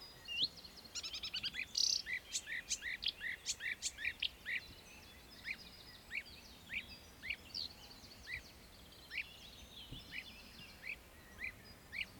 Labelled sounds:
Marsh Warbler (Acrocephalus palustris)
- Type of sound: song